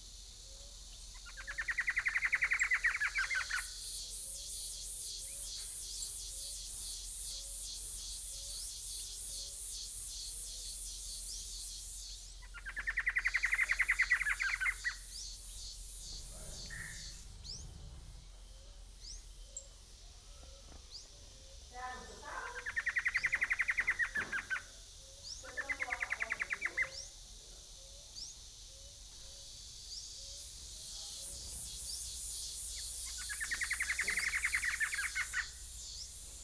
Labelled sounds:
Large-billed Antwren (Herpsilochmus longirostris)